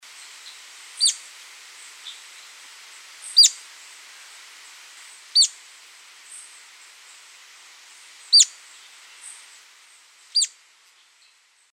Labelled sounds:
Ferruginous Antbird (Drymophila ferruginea)
- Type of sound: call
- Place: Ubatuba, SP. Fazenda Angelim, Brazil
- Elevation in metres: 30
- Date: 2001-09-25 10:45
- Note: Lowland humid forest. From low down in dense, tangled, thin bamboo